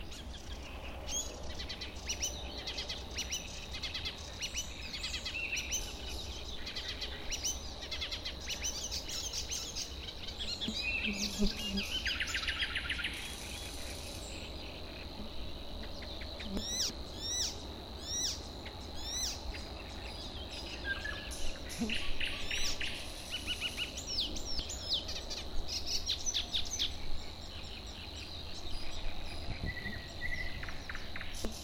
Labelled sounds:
Icterine Warbler (Hippolais icterina)
- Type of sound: song
- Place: Gmina Radzymin (near Popielarze), Wołomin County, Masovian Voivodeship, Poland
- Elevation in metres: 80
- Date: 2014-05-25 06:30